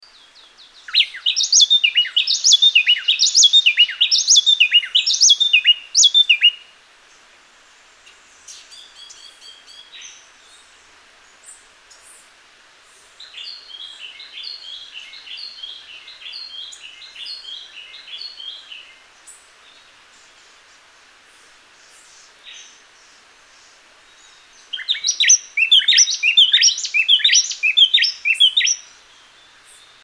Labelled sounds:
Riverside Wren (Cantorchilus semibadius)
- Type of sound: song
- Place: Estación Biológica Las Cruces, San Vito de Coto Brus, Puntarenas, Costa Rica
- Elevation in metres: 1300
- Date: 2011-02-08 06:40